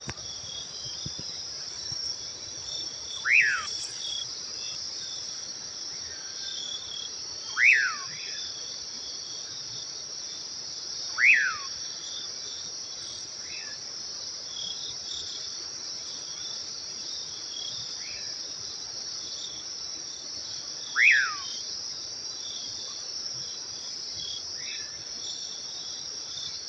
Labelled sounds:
Pauraque (Nyctidromus albicollis)
- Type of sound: aberrant, song
- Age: adult
- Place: Hueque, Petit, Falcón, Venezuela
- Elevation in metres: 600
- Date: 2021-10-09 07:00
- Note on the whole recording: Grabado en Hueque, Sierra San Luis